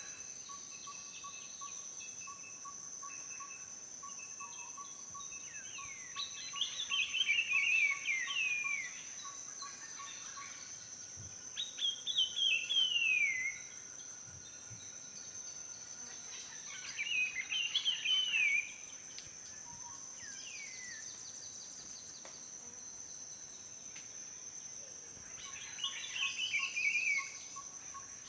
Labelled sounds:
Honeyguide Greenbul (Baeopogon indicator)
- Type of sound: song
- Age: adult
- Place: Djomo, Bayanga, Sangha-Mbare, Central African Republic
- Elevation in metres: 380
- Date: 2021-01-13 09:00